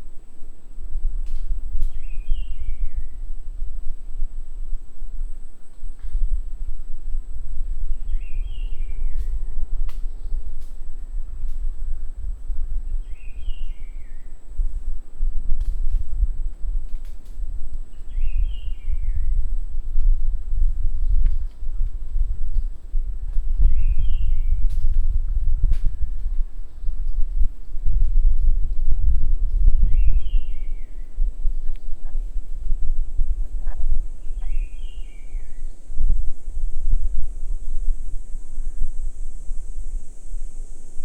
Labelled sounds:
Slate-colored Grosbeak (Saltator grossus)
- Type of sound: song